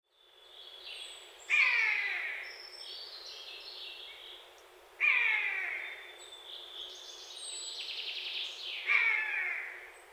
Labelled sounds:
Common Buzzard (Buteo buteo)
- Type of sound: call
- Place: Gmina Lipowiec Kościelny (near Lipowiec Kościelny), Mława County, Masovian Voivodeship, Poland
- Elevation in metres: 190
- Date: 2014-06-09 05:00